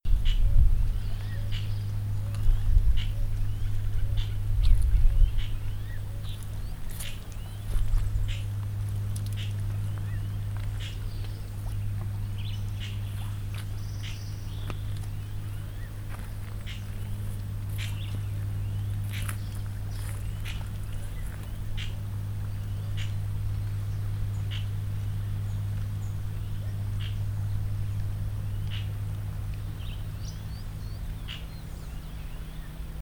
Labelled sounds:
Amazon Kingfisher (Chloroceryle amazona)
- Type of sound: song
- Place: Rio Mamoni, Panama
- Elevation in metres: 40
- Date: 2017-06-05 09:49